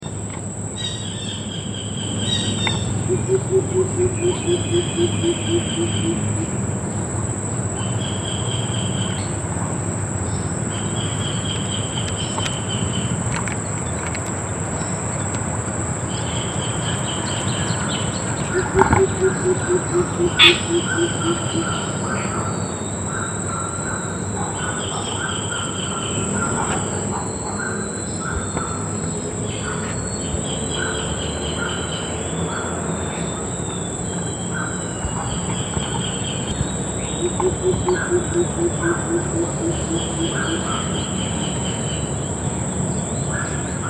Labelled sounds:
Sunda Coucal (Centropus nigrorufus)
- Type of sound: song
- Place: Muara Angke, Jakarta, West Java, Indonesia
- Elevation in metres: 0
- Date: 2009-09-19 07:44